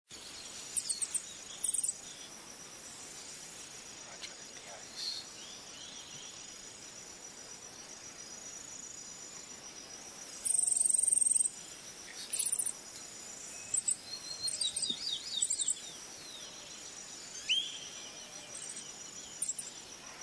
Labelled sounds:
Yellow-faced Grassquit (Tiaris olivaceus)
- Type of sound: song
- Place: CATIE campus, Turrialba, Costa Rica
- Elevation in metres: 600
- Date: 1987-05-27 08:30